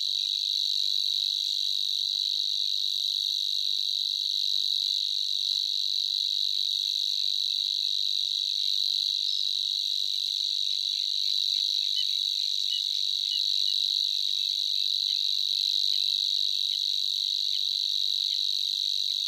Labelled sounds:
Savi's Warbler (Locustella luscinioides)
- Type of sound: song